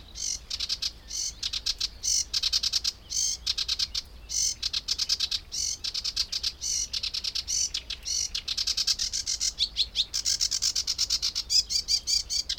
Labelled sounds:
Sedge Warbler (Acrocephalus schoenobaenus)
- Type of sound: song